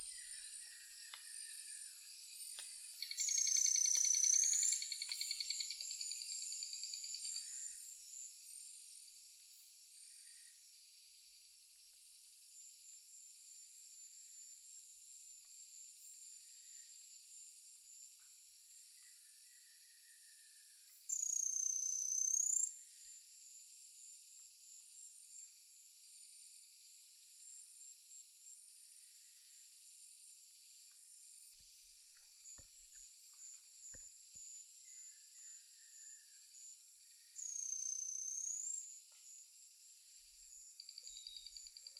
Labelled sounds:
Golden-crowned Spadebill (Platyrinchus coronatus)
- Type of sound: song
- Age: adult
- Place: Yaguas, Putumayo, Loreto. Campamento Tres Esquinas, Peru
- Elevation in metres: 100
- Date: 2019-11-07 08:30